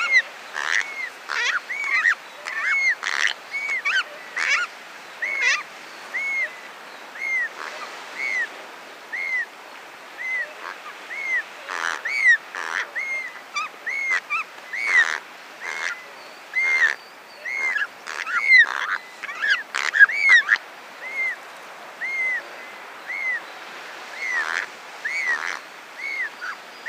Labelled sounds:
Swallow-tailed Gull (Creagrus furcatus)
- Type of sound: song